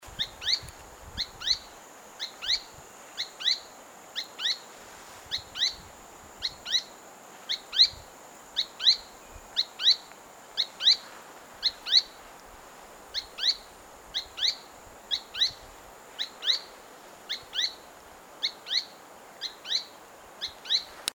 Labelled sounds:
Azara's Spinetail (Synallaxis azarae)
- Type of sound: song
- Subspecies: media
- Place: Plan del Rio Tarqui, Colombia
- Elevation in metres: 1500
- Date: 2021-01-18 15:30